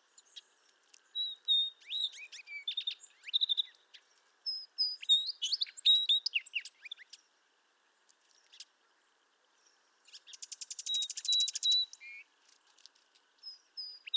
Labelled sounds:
Song Sparrow (Melospiza melodia)
- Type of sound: song